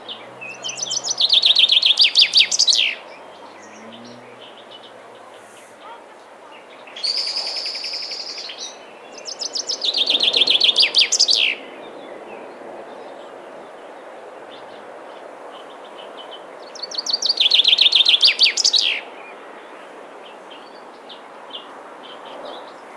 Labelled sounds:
Common Chaffinch (Fringilla coelebs)
- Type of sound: song